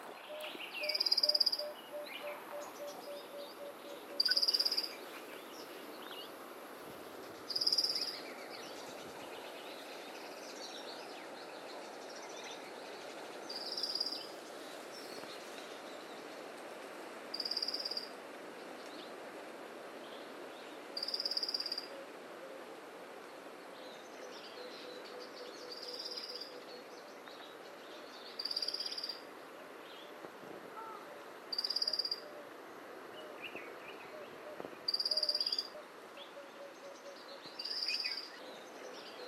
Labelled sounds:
Black Cuckooshrike (Campephaga flava)
- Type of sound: call
- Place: Port Alfred, Western District, Eastern Cape, South Africa
- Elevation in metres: 180
- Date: 2018-04-27 10:30
- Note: Bird seen flying into a large tree over a small stream and calling its insect-like call